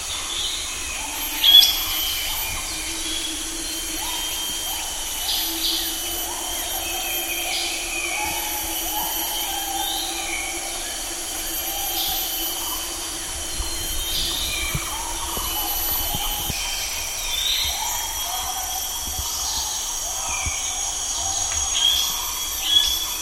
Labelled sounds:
Buff-vented Bulbul (Iole crypta)
- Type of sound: call
- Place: Taman Negara, Sungai Relau, Merapoh, Pahang, Malaysia
- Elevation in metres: 180
- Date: 2014-08-02 08:30